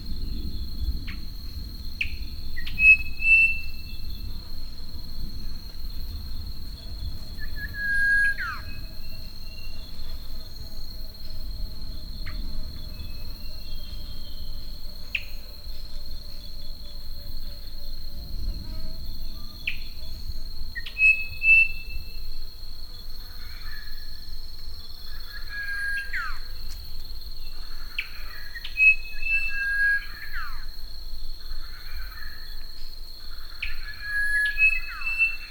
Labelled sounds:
Scaly-breasted Illadopsis (Illadopsis albipectus)
- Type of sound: song